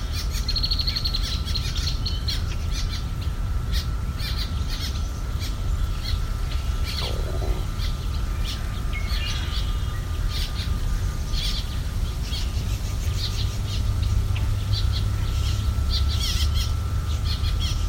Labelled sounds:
Red-winged Blackbird (Agelaius phoeniceus)
- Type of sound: begging call